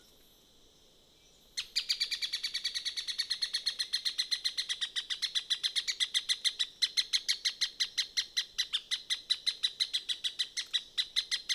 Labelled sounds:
Striated Softtail (Thripophaga macroura)
- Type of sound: call
- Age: adult
- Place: Iguaí, Bahia, Brazil
- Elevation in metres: 1000
- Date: 2023-01-29 17:56